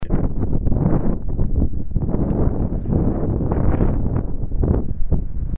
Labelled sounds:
Blyth's Pipit (Anthus godlewskii)
- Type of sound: flight call
- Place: Blåvand, Varde Municipality, Region of Southern Denmark, Denmark
- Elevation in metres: 1
- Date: 2019-10-10 14:30